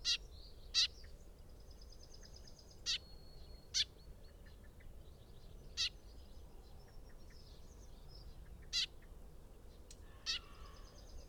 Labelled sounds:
Eurasian Tree Sparrow (Passer montanus)
- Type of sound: call